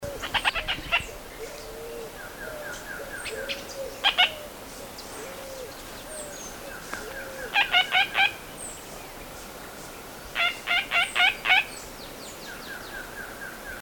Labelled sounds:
Pale-bellied Tyrant-Manakin (Neopelma pallescens)
- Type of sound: call
- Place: Road to São José da Serra, Serra do Cipó, MG, Brazil
- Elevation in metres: 860
- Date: 2009-08-20 06:48